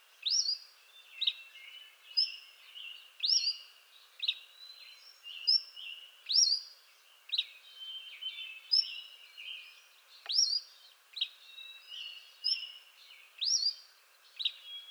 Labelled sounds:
Cordilleran Flycatcher (Empidonax occidentalis)
- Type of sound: dawn song